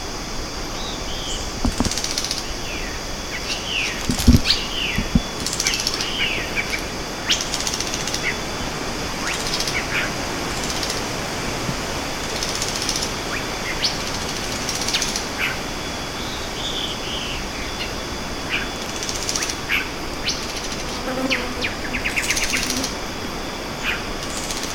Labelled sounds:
Golden Monarch (Carterornis chrysomela)
- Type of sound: song
- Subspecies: chrysomela
- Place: New Ireland, Bismarck Archipelago, Papua New Guinea
- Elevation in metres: 750
- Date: 2014-02-16 14:00
- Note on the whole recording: vocal group along road